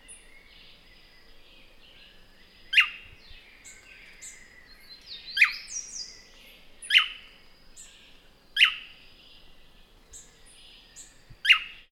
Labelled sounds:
Blue Manakin (Chiroxiphia caudata)
- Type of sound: song